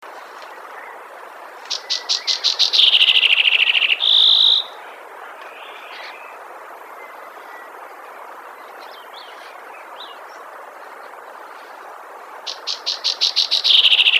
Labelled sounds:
Cone-billed Tanager (Conothraupis mesoleuca)
- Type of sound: song
- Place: Emas National Park, Goias state, Brazil
- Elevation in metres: 850
- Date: 2009-08-08 08:00